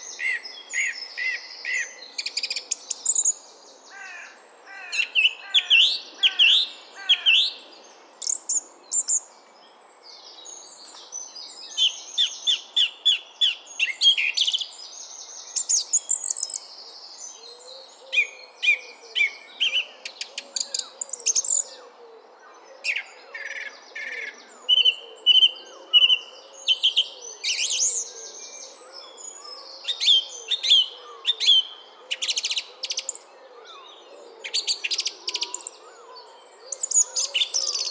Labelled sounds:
Song Thrush (Turdus philomelos)
- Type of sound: song